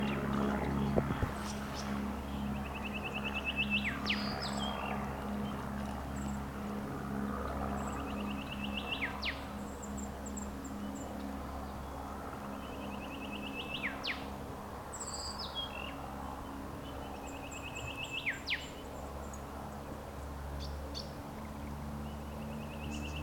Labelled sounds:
Australian Golden Whistler (Pachycephala pectoralis)
- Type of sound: song
- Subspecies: youngi
- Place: Cranbourne South, Victoria, Australia
- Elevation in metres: 80
- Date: 2015-07-11 15:30
- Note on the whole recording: Singing loudly in midstorey of eucalypts